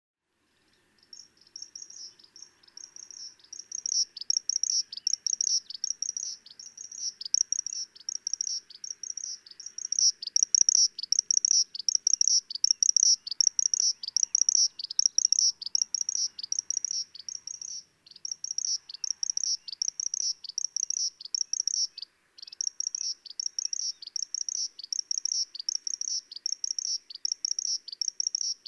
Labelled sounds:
Spotted Bush Warbler (Locustella thoracica)
- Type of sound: song
- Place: Beishan National Forest Park, Qinghai, China
- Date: 2019-07-06 06:30